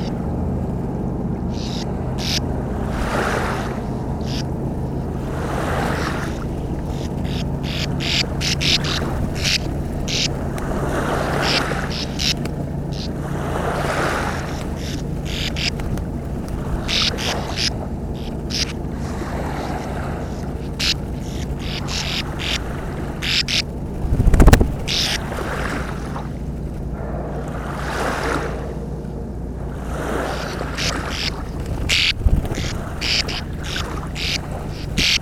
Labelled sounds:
Sand Martin (Riparia riparia)